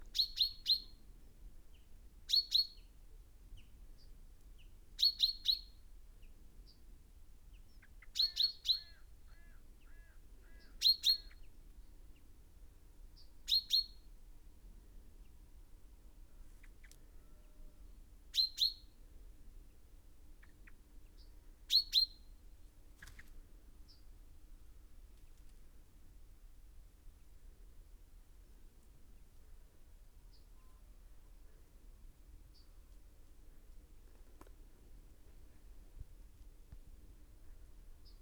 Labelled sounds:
Common Chaffinch (Fringilla coelebs)
- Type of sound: call
- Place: Ryedale District (near Helperthorpe), North Yorkshire, England, United Kingdom
- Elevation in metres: 80
- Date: 2017-02-05 07:21